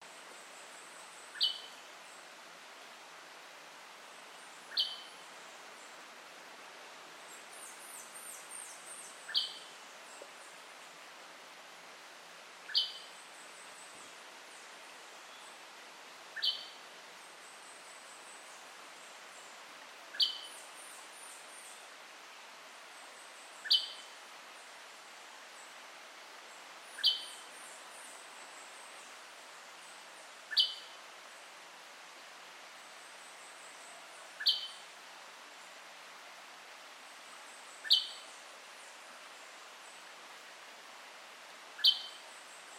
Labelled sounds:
Riverside Wren (Cantorchilus semibadius)
- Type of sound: call
- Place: Bahía Drake (near Rancho Quemado), Osa, Provincia de Puntarenas, Costa Rica
- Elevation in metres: 40
- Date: 2024-01-11 06:30